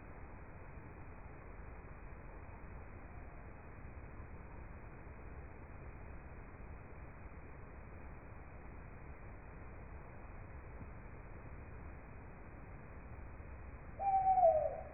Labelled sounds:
Tawny Owl (Strix aluco)
- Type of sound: song